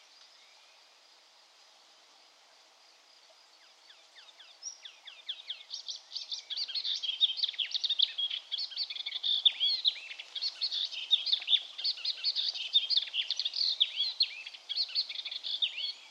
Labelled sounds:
Melodious Warbler (Hippolais polyglotta)
- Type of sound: song